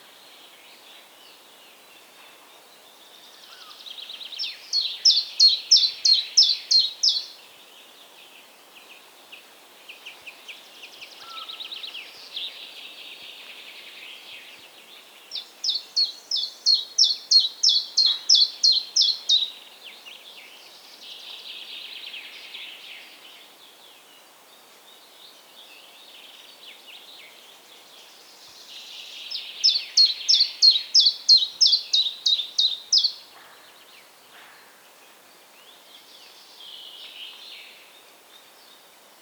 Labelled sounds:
Common Chiffchaff (Phylloscopus collybita)
- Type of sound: song